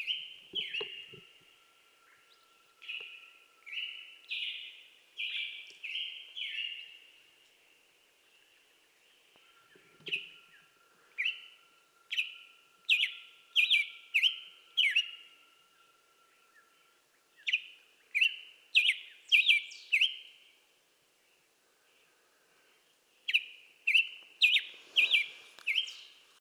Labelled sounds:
Hepatic Tanager (Piranga hepatica)
- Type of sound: song